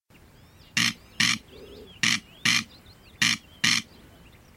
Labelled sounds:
Corn Crake (Crex crex)
- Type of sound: song
- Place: Janowo, Nidzica County, Warminsko-Mazurskie, Poland
- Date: 2012-06-06 18:00